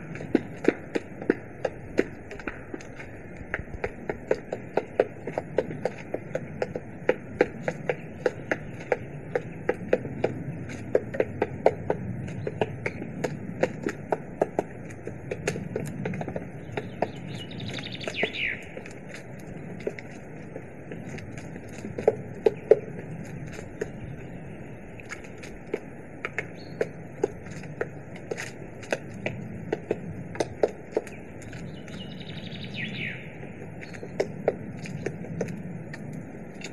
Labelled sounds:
Eurasian Three-toed Woodpecker (Picoides tridactylus)
- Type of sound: pair pecking on dead tree